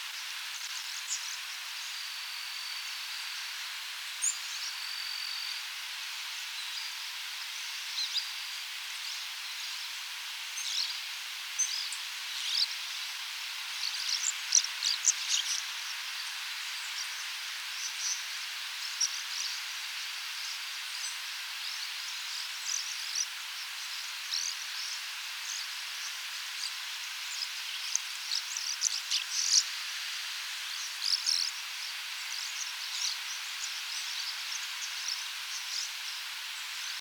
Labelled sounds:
Pale-footed Swallow (Orochelidon flavipes)